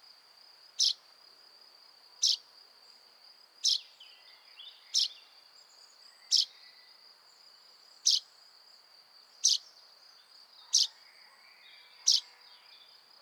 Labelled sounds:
Common Chaffinch (Fringilla coelebs)
- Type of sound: begging call